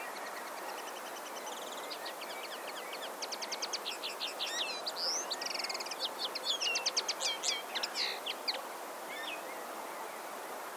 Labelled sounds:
Common Linnet (Linaria cannabina)
- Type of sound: call, flight call, song
- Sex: female, male
- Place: Zwevegem, West-Vlaanderen, Vlaams Gewest, Belgium
- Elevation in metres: 60
- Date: 2015-04-13 16:00
- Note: one couple flying together